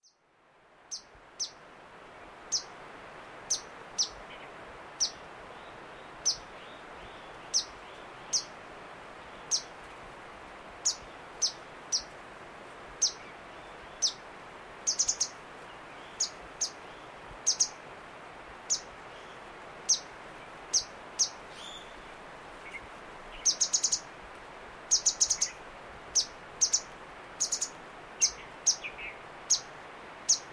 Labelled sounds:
Grey-headed Canary-flycatcher (Culicicapa ceylonensis)
- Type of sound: call
- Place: VanGhat Lodge, Marchula, Pauri Garhwal, Uttarakhand, India
- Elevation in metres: 550
- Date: 2017-01-03 07:00
- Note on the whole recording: Bird calling from perch at dawn, regularly flying up and returning to same perch. Also Slaty-headed Parakeets calling towards end